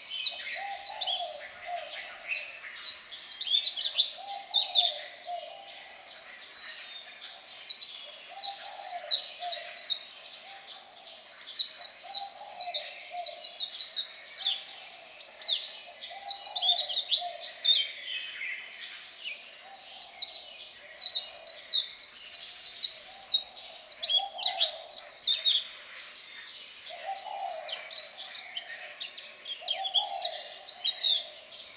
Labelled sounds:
Swinhoe's White-eye (Zosterops simplex)